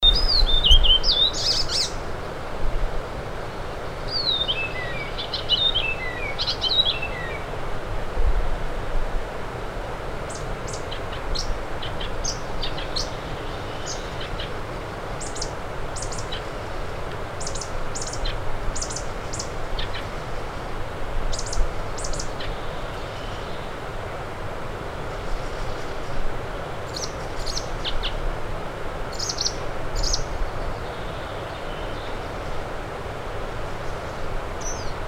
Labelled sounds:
Blyth's Reed Warbler (Acrocephalus dumetorum)
- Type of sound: song
- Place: Porjus jvgn, Jokkmokk Municipality, Norrbottens län, Sweden
- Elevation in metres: 380
- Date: 2017-06-19 00:30